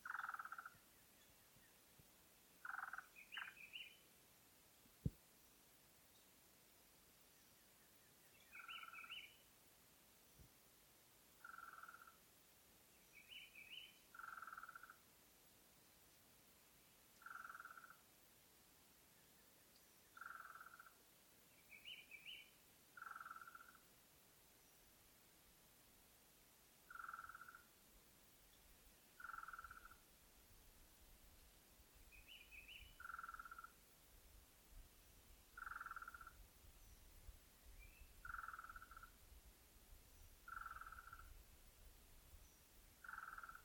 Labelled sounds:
Surucua Trogon (Trogon surrucura)
- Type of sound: call